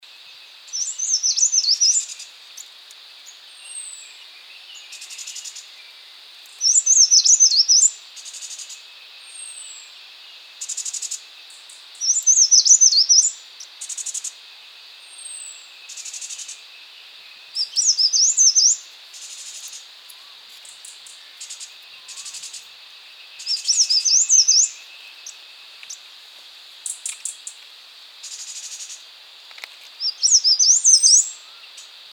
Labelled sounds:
Kloss's Leaf Warbler (Phylloscopus ogilviegranti)
- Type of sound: song
- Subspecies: disturbans
- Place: Wawu Shan (entrance road), Sichuan, China
- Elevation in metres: 1400
- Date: 2006-05-02 11:00